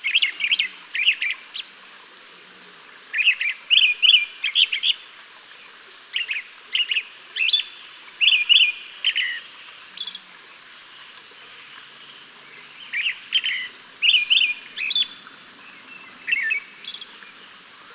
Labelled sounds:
Tickell's Thrush (Turdus unicolor)
- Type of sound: song